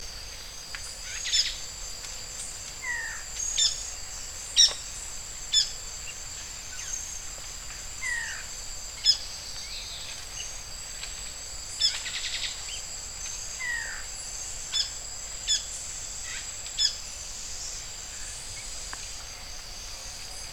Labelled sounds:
White-flanked Antwren (Myrmotherula axillaris)
- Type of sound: call
- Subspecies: axillaris
- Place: Carajás, Salobo area, Pará, Brazil
- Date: 2005-01-19 11:30
- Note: ID certainty 100%. (Archiv. tape 356 side A track 17 seq. A)